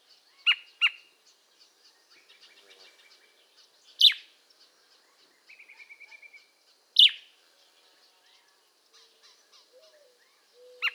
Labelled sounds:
Yellow-breasted Chat (Icteria virens)
- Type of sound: song